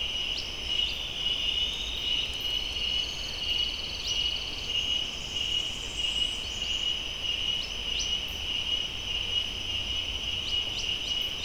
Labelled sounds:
Plain Xenops (Xenops minutus)